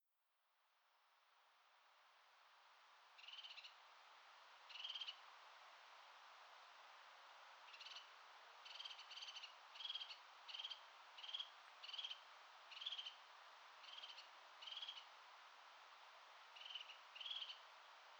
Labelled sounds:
European Crested Tit (Lophophanes cristatus)
- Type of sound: song
- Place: Rozendaal, Rozendaal, Gelderland, Netherlands
- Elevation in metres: 70
- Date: 2018-01-13 11:41